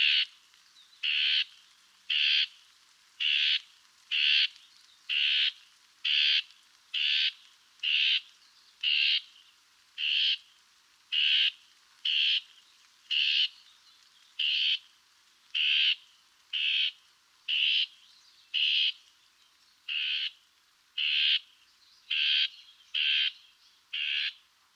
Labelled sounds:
Common Whitethroat (Curruca communis)
- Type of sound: call